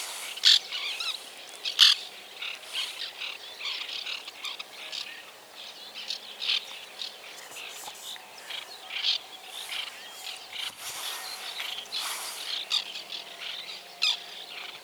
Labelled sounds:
White-winged Tern (Chlidonias leucopterus)
- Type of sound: flight call
- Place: Gmina Trzcianne (near Laskowiec), Mońki County, Podlaskie Voivodeship, Poland
- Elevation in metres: 100
- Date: 2022-05-13 10:00